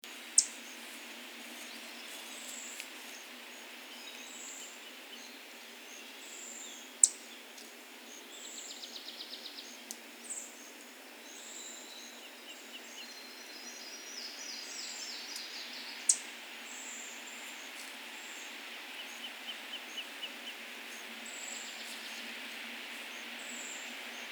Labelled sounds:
Northern Parula (Setophaga americana)
- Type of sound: call
- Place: Fabyan Forest Preserve, Kane County, Illinois, United States
- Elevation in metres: 200
- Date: 2017-07-24 06:48